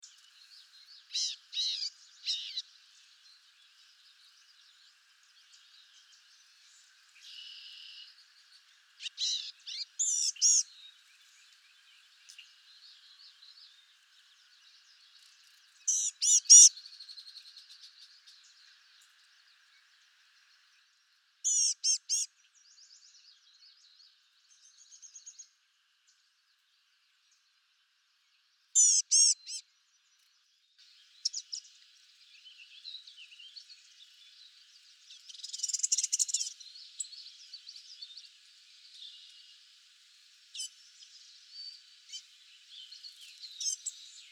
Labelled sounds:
Blue-grey Gnatcatcher (Polioptila caerulea)
- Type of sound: call, song
- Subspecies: caerulea
- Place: Magee Marsh - boardwalk, Lucas County, Ohio, United States
- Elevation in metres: 170
- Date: 2023-05-15 08:32